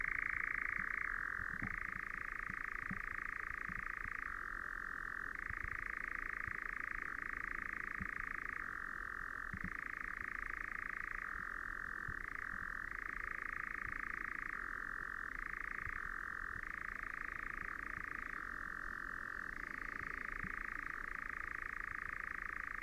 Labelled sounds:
European Nightjar (Caprimulgus europaeus)
- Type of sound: song
- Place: Blåvand, Varde Municipality, Region of Southern Denmark, Denmark
- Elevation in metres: 10
- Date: 2020-07-08 23:02